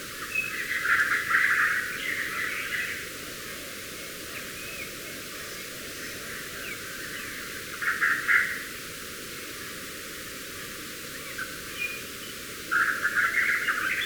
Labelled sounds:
Little Greenbul (Eurillas virens)
- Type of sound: song